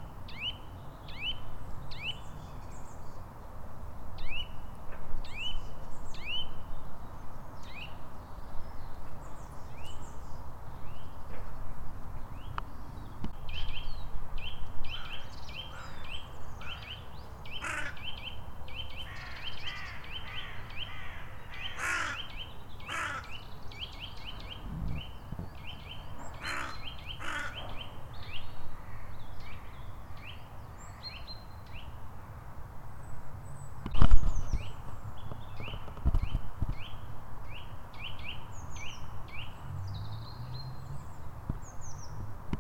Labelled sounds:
Eurasian Nuthatch (Sitta europaea)
- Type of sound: call